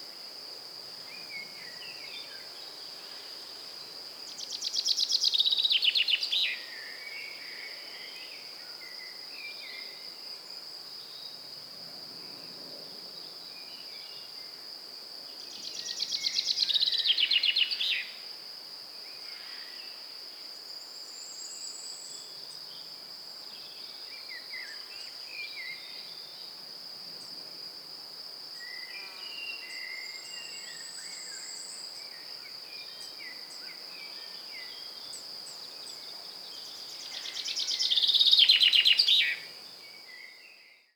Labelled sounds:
Common Chaffinch (Fringilla coelebs)
- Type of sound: song